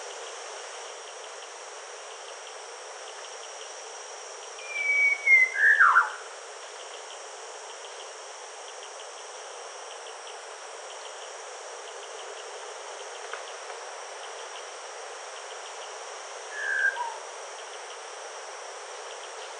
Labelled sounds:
Andaman Shama (Copsychus albiventris)
- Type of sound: song